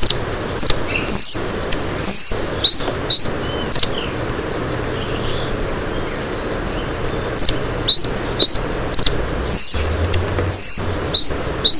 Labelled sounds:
Scaly-breasted Hummingbird (Phaeochroa cuvierii)
- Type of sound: song